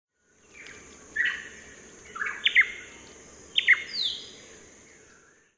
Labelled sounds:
Polynesian Wattled Honeyeater (Foulehaio carunculatus)
- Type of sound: call
- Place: Upolu, Lake Lanoto'o, Western Samoa
- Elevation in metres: 650
- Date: 2012-07-06 08:17
- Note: Bird calling from upper strata of secondary forest